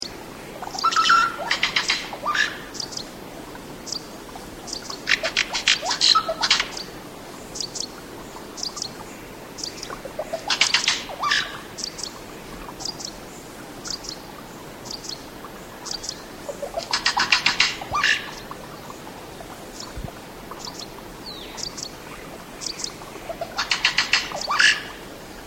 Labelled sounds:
Dusky-green Oropendola (Psarocolius atrovirens)
- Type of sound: song
- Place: Corani low, Cochabamba, Bolivia
- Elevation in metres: 2500
- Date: 1992-08-29
- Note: Not seen. Early morning